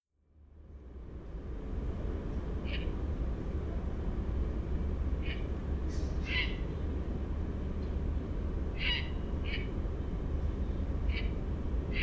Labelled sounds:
Purple Heron (Ardea purpurea)
- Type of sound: nocturnal flight call
- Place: Baix Llobregat (near El Prat de Llobregat), Barcelona, Catalunya, Spain
- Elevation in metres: 0
- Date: 2020-04-03 00:51